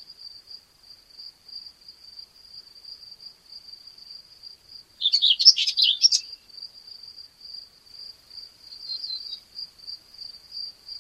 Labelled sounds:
Common Whitethroat (Curruca communis)
- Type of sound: song